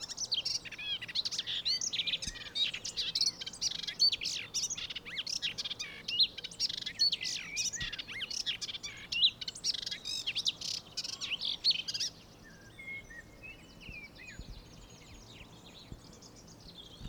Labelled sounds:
Melodious Warbler (Hippolais polyglotta)
- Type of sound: song